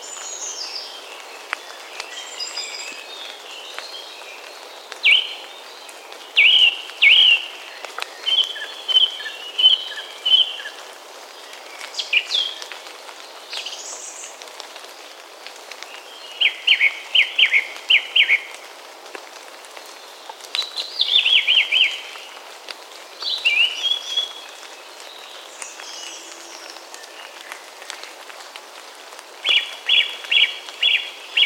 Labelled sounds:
Song Thrush (Turdus philomelos)
- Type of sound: song